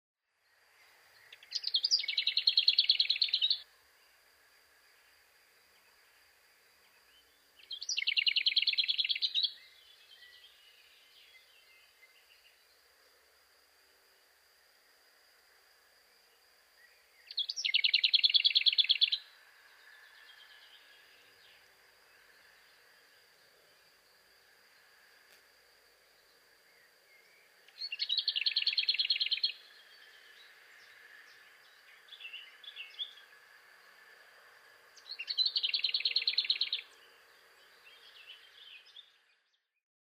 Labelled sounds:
Lesser Whitethroat (Curruca curruca)
- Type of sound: song
- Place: Rochefort, Namur, Wallonie, Belgium
- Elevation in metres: 200
- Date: 2021-06-01 17:30